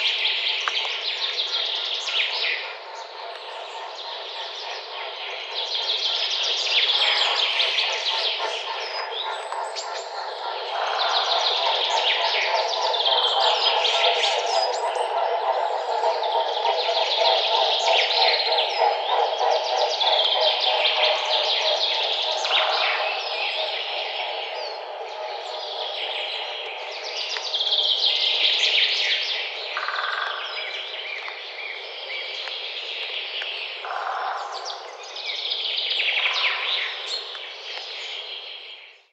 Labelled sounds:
Mute Swan (Cygnus olor)
- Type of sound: wing sound
- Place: Riesewohld, Dithmarschen, Schleswig-Holstein, Germany
- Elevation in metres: 50
- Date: 2012-03-18
- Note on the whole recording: Birds flying over the forest. Sound trapped